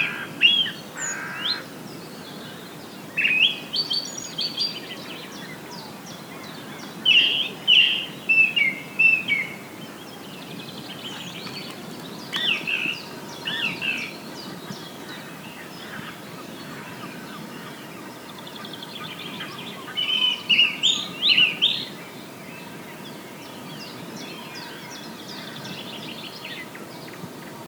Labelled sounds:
Song Thrush (Turdus philomelos)
- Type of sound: song